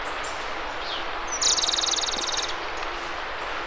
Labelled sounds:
White-sided Flowerpiercer (Diglossa albilatera)
- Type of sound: call
- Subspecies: federalis
- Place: Colonia Tovar area, Aragua, Venezuela
- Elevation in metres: 1800
- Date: 1997-03-01 10:00
- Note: ID certainty 100%. (Archiv. tape 53 side B track 25 seq. B)